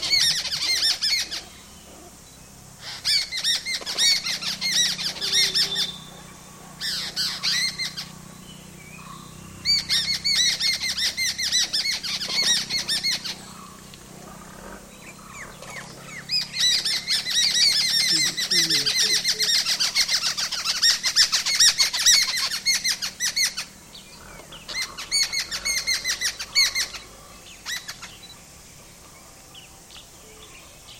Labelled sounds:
Jungle Babbler (Argya striata)
- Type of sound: call
- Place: Kalavande, Chiplun, India
- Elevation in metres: 130
- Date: 2011-05-01 08:02